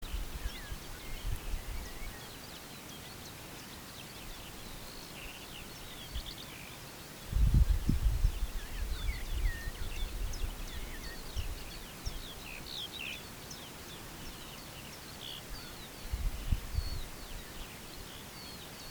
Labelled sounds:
Common Chiffchaff (Phylloscopus collybita)
- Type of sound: song
- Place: Indyrchi, Yantikovsky District, Chuvashia Republic, Russian Federation
- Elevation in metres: 160
- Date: 2022-06-25 02:30